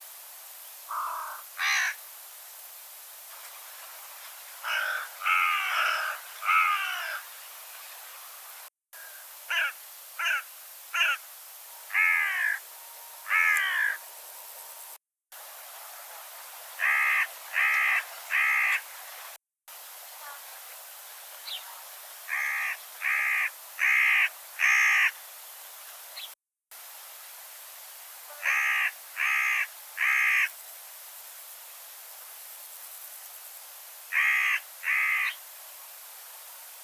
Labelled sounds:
Carrion Crow (Corvus corone)
- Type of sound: call
- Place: Michelbouch, Luxembourg
- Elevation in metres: 360
- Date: 2013-08-29 15:00
- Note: a flock of carrion crows is perched on a telephone wire near a corn field